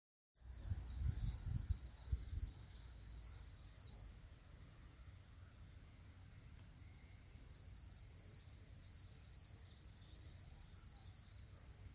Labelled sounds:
European Serin (Serinus serinus)
- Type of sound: song
- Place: Melres, Gondomar, Porto, Portugal
- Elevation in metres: 20
- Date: 2021-07-04 11:00